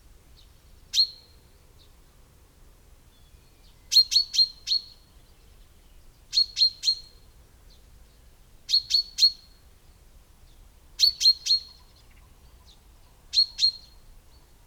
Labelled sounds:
Common Chaffinch (Fringilla coelebs)